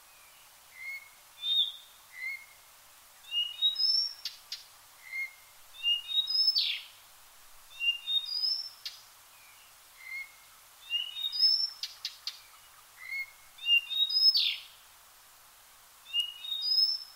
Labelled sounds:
Blyth's Reed Warbler (Acrocephalus dumetorum)